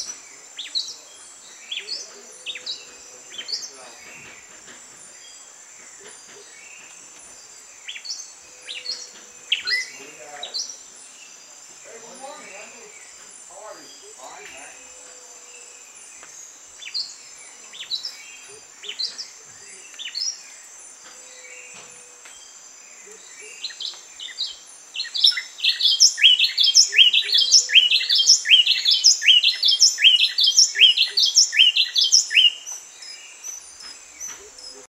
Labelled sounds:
Riverside Wren (Cantorchilus semibadius)